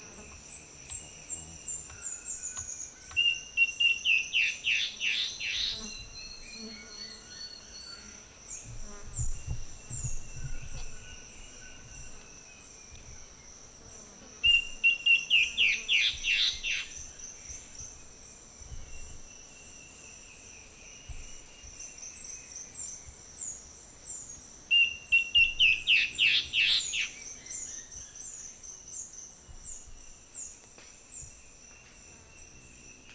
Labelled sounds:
Guianan Warbling Antbird (Hypocnemis cantator)